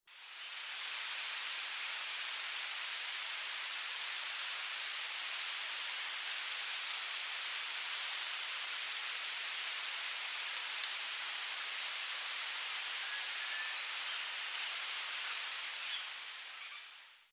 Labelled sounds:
Black-capped Hemispingus (Kleinothraupis atropileus)
- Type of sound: call, feeding calls
- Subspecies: atropileus
- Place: Napo: upper Cordillera de los Huacamayos, Ecuador
- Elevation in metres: 2200